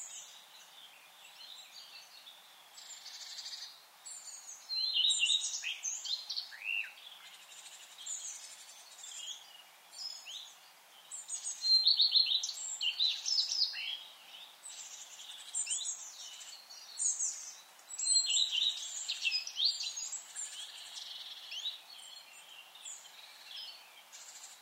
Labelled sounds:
Common Redstart (Phoenicurus phoenicurus)
- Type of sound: song